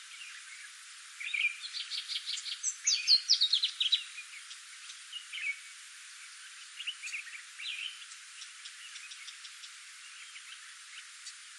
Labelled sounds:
Grey Sunbird (Cyanomitra veroxii)
- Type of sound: song